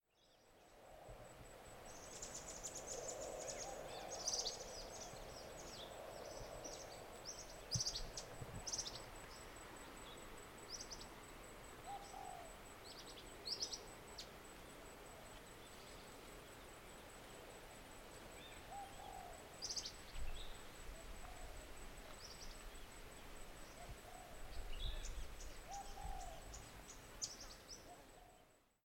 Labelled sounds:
Bar-winged Flycatcher-shrike (Hemipus picatus)
- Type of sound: call
- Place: Tmat Boey, Preah Vihear Province, Cambodia
- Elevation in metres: 70
- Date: 2019-12-17 16:00
- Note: Four birds in dry dipterocarp forest, calling whilst foraging